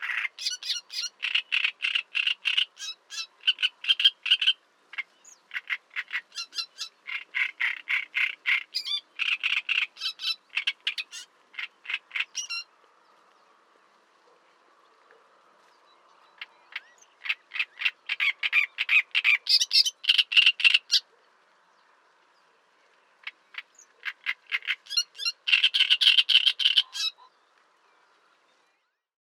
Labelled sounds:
Great Reed Warbler (Acrocephalus arundinaceus)
- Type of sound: song